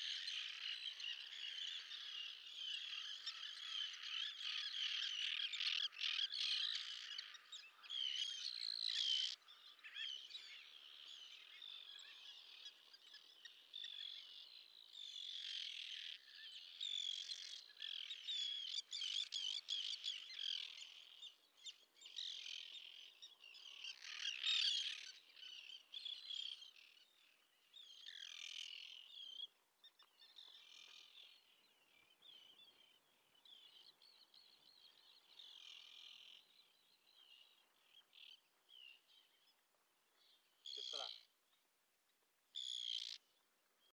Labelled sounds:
Common Tern (Sterna hirundo)
- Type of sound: call